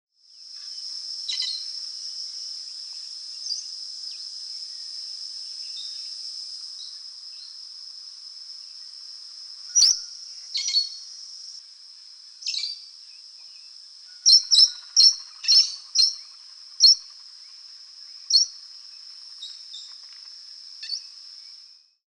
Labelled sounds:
Meyer's Parrot (Poicephalus meyeri)
- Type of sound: call
- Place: North of Chiengi, Luapula province, Zambia
- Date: 2016-09-19 07:30